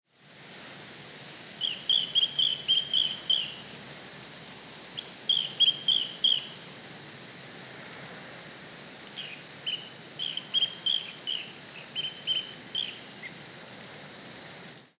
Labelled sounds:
Rainbow Bee-eater (Merops ornatus)
- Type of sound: call
- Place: Coral Sea, Mackay Regional, Queensland, Australia
- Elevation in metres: 0
- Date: 2022-02-13 08:00